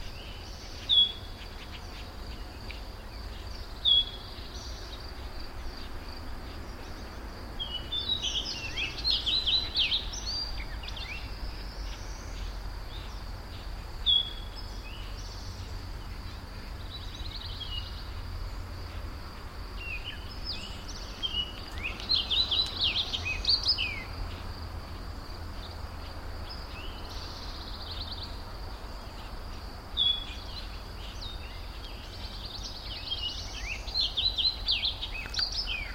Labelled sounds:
Orchard Oriole (Icterus spurius)
- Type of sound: song
- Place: West Boylston, Worcester, Massachusetts, United States
- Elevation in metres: 140
- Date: 2013-06-29 07:30
- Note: NOTE: Short introductary notes before main song. Male adult, singing in shrubbery